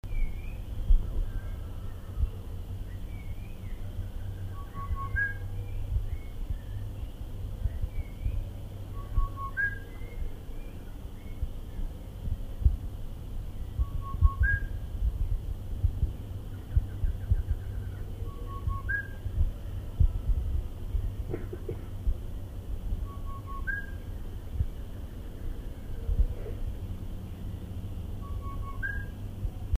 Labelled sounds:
Niceforo's Wren (Thryophilus nicefori)
- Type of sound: song
- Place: Soata (Reserva de Aves para Amazilia castaneiventris y Macroagelaius), Colombia
- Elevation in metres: 1980
- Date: 2006-07-16 08:40
- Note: Indivuduo vocalizando en la parte alta de un yatago ( Tricanthera gigantea), mientras se hallaba forrajeando en las hojas secas